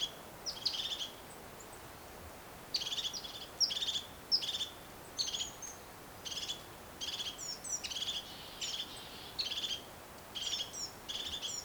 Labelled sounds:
European Crested Tit (Lophophanes cristatus)